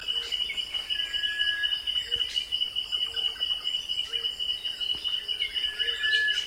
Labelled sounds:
Brown Illadopsis (Illadopsis fulvescens)
- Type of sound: song
- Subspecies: gularis
- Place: Parc National d'Azagny, Ivory Coast
- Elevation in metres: 10
- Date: 2016-09-17 09:40